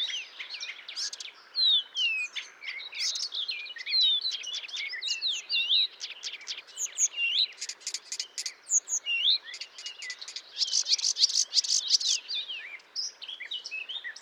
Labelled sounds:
Blyth's Reed Warbler (Acrocephalus dumetorum)
- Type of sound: song